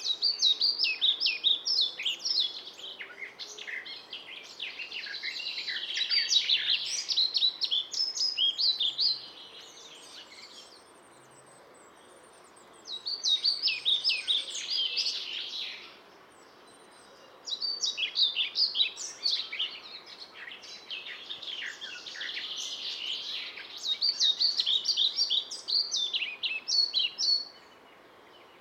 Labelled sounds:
European Pied Flycatcher (Ficedula hypoleuca)
- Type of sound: song